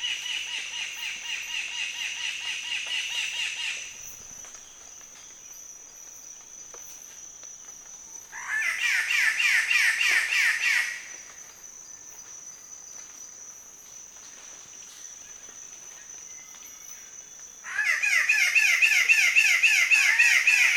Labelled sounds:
Standardwing (Semioptera wallacii)
- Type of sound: song